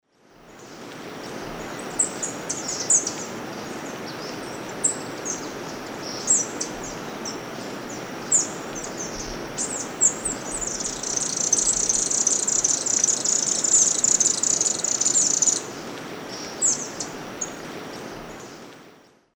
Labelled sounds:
Equatorial Greytail (Xenerpestes singularis)
- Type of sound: call, song
- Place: Zamora-Chinchipe: Río Bombuscaro, Ecuador
- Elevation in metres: 1000